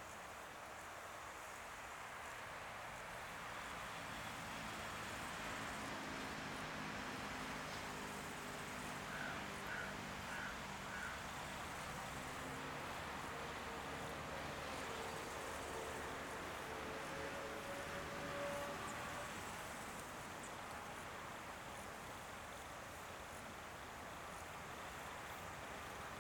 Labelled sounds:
Carrion Crow (Corvus corone)
- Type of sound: call